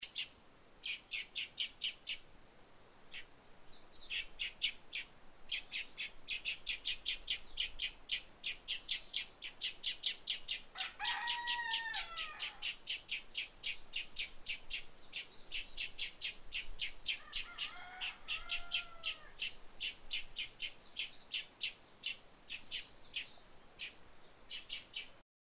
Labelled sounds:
Golden White-eye (Cleptornis marchei)
- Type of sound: call
- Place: Laderan Tangke, Saipan, Micronesia
- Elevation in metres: 150